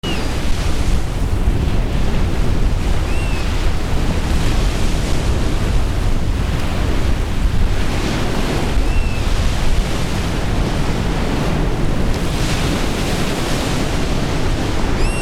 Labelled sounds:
American Oystercatcher (Haematopus palliatus)
- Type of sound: call
- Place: Lighthouse Peninsula, Bahia de los Angeles, BCN, Mexico
- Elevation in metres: 0
- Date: 2011-08-17 16:00